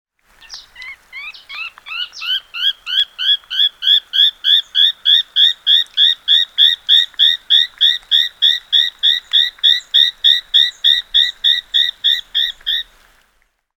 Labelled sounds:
Ancash Tapaculo (Scytalopus affinis)
- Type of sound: song
- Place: Huascaran NP, E side Abra Portachuelo, Ancash dept., Peru
- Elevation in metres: 4200
- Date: 2016-12-04